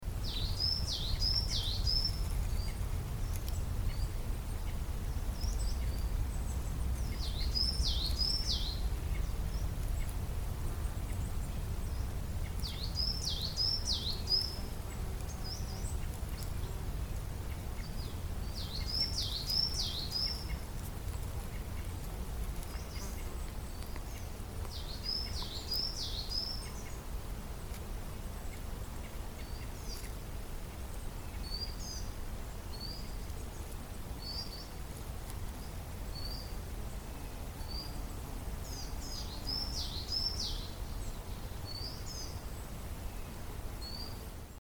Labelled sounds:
Coal Tit (Periparus ater)
- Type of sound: song
- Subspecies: ater
- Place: France Vesancy, Ain, France
- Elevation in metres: 1400
- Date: 2009-08-01 08:30